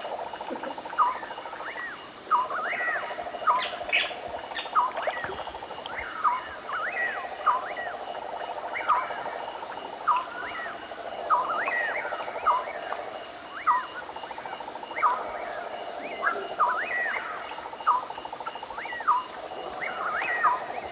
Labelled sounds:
Band-tailed Nighthawk (Nyctiprogne leucopyga)